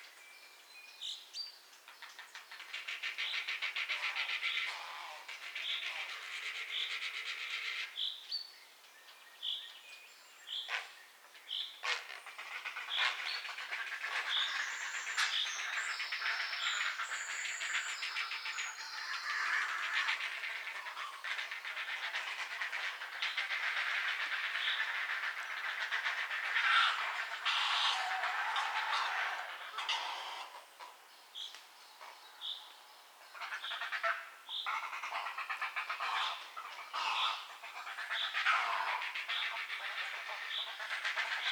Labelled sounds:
Grey Heron (Ardea cinerea)